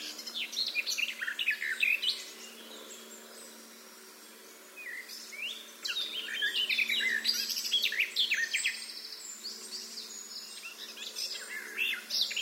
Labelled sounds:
Garden Warbler (Sylvia borin)
- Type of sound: song